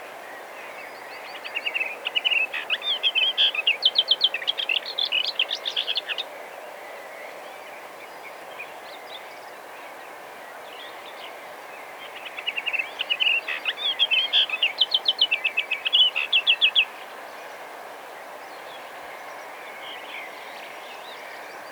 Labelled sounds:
Booted Warbler (Iduna caligata)
- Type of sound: song